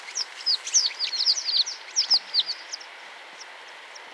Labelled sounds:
Western Yellow Wagtail (Motacilla flava)
- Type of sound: flight call
- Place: Ersa, Haute-Corse, Corsica, France
- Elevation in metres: 0
- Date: 2019-04-14 07:00